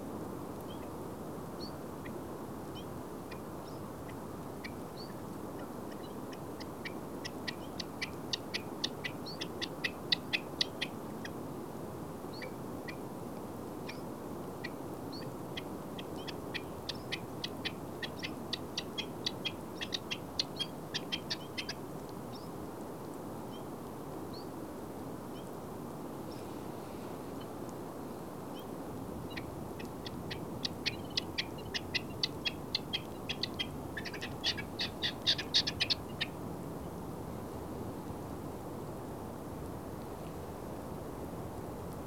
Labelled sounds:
Rock Partridge (Alectoris graeca)
- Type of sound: song